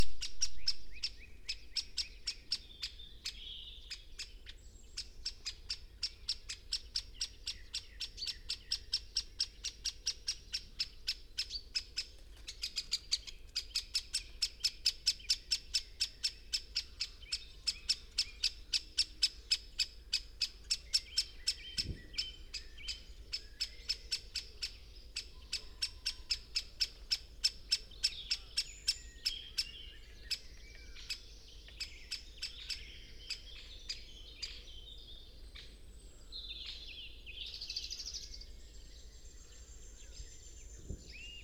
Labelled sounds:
Great Spotted Woodpecker (Dendrocopos major)
- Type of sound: call
- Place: Ryedale District (near West Lutton), North Yorkshire, England, United Kingdom
- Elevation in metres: 100
- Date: 2015-04-26 07:26